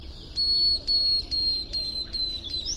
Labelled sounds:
Northern Beardless Tyrannulet (Camptostoma imberbe)
- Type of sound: song
- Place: MEX, Oax, oaxaca Jardin Botanico, Mexico
- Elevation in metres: 1600
- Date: 2015-06-29 08:00
- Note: Wildtronics just one typical song note